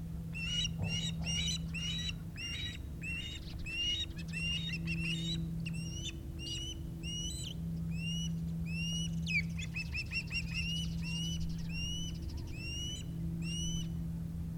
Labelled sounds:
Western Osprey (Pandion haliaetus)